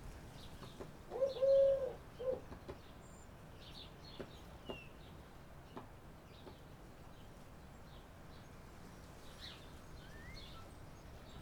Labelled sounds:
Eurasian Collared Dove (Streptopelia decaocto)
- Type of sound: call